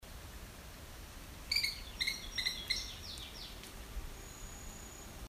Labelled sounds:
Buff-breasted Tody-Tyrant (Hemitriccus mirandae)
- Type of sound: subsong
- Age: adult
- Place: Saloá, Pernambuco, Brazil
- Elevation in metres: 950
- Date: 2022-10-26 11:00
- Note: The recording was amplified in 18dB and then compressed from a native .wav format. The bird was observed among vines in a secondary forest edge